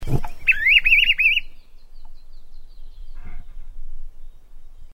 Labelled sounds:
Bar-winged Wren-Babbler (Spelaeornis troglodytoides)
- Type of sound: song
- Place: Mandala Pass, Arunachal Pradesh, India
- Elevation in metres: 2500
- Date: 2011-04-15 12:45